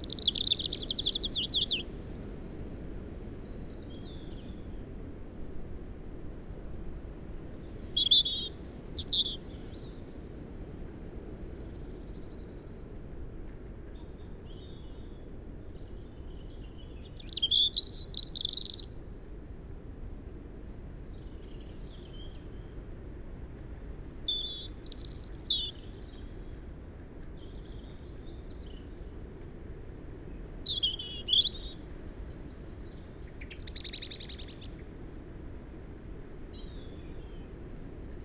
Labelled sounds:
European Robin (Erithacus rubecula)
- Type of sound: song